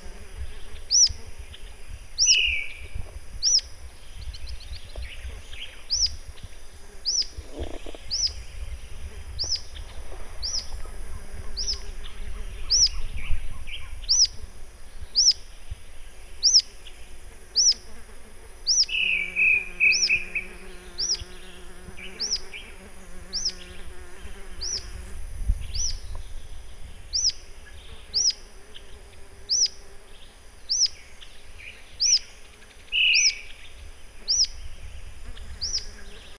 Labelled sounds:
Brown Tinamou (Crypturellus obsoletus)
- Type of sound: song